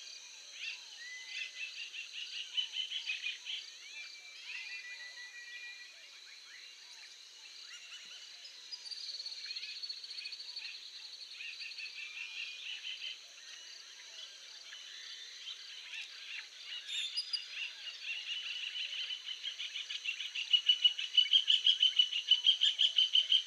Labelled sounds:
Roadside Hawk (Rupornis magnirostris)
- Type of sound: call